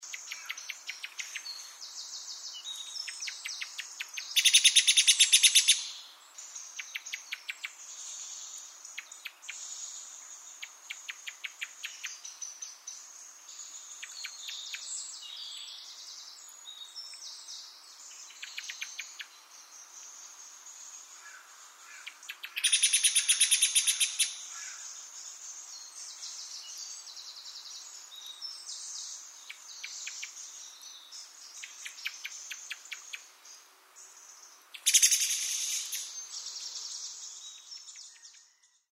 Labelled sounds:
Song Thrush (Turdus philomelos)
- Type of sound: alarm call, call
- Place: Rust en Vreugd, Wassenaar, ZH, Netherlands
- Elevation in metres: 0
- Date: 2011-07-04 05:35
- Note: Tut tuk and chattering in the dark. Not sure it was realy alarm. In the end he flies away. In the background the equivalent calls by several Blackbirds. [52.124, 4.376]